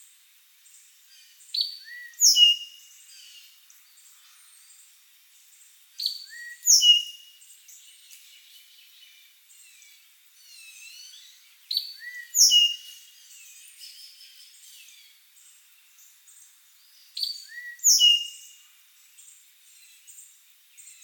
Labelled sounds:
Eastern Towhee (Pipilo erythrophthalmus)
- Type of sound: call
- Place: Hendrix Habitat - Fairview, Williamson County, Tennessee, United States
- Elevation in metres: 260
- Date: 2020-06-16 06:00
- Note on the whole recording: Recorded unattended with AudioMoth